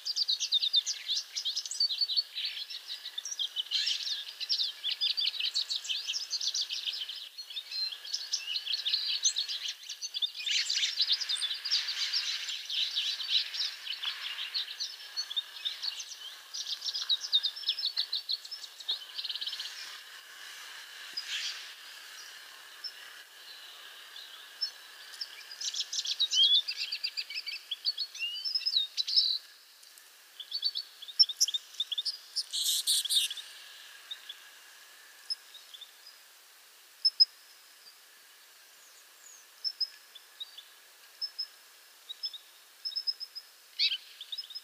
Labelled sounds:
Lawrence's Goldfinch (Spinus lawrencei)